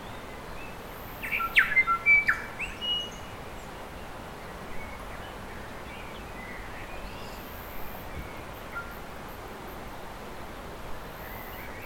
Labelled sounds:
New Zealand Bellbird (Anthornis melanura)
- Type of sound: song